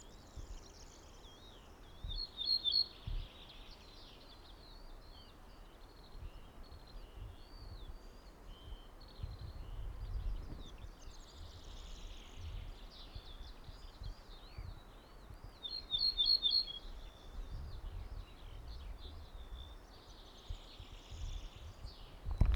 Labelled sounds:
Ortolan Bunting (Emberiza hortulana)
- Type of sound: song